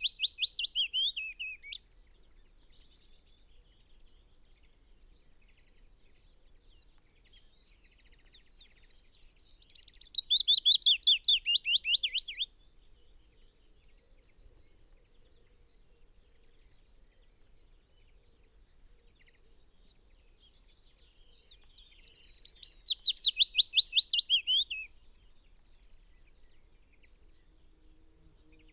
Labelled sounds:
Willow Warbler (Phylloscopus trochilus)
- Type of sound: song